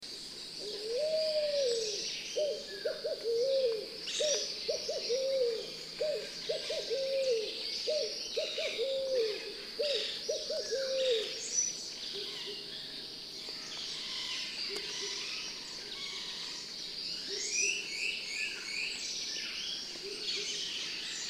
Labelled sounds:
Red-billed Pigeon (Patagioenas flavirostris)
- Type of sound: song
- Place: Puntarenas, Costa Rica
- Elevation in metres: 1400
- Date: 2013-05-29 05:24